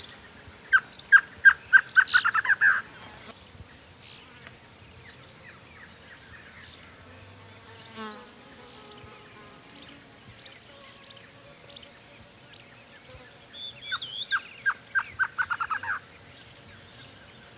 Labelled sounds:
Silvery-cheeked Antshrike (Sakesphorus cristatus)
- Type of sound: song
- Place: Boa Nova dry area, Bahia, Brazil
- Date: 2004-02-04 06:15
- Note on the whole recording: ID certainty 100%. (Archiv. tape 306 side B track 24 seq. A)